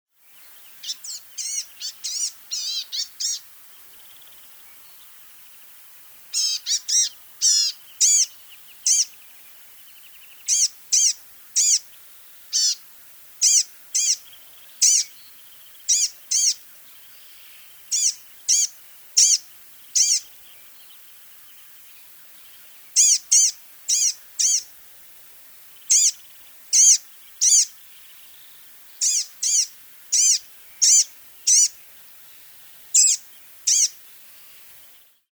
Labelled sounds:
Blue-grey Gnatcatcher (Polioptila caerulea)
- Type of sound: song
- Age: adult
- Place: Otay Mountain, near Dulzura, San Diego County, California, United States
- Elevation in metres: 1000
- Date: 2022-04-21 09:33